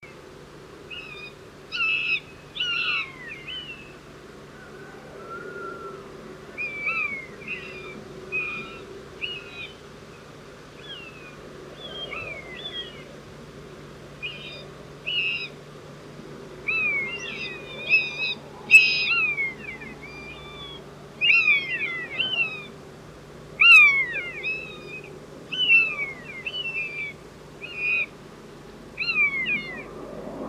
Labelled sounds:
Common Buzzard (Buteo buteo)
- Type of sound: call, flight call
- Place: Dhuizel, Aisne, Hauts-de-France, France
- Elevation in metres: 110
- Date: 2020-07-24 09:00